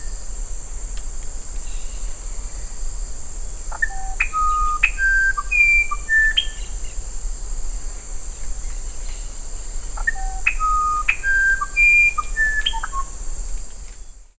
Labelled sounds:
Musician Wren (Cyphorhinus arada)
- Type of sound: song